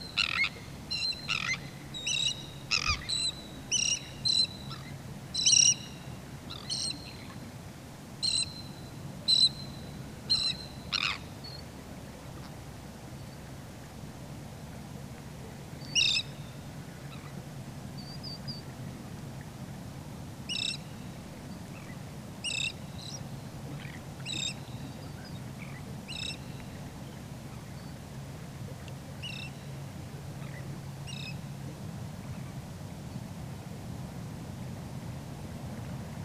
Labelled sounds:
Sandwich Tern (Thalasseus sandvicensis)
- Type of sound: nocturnal flight call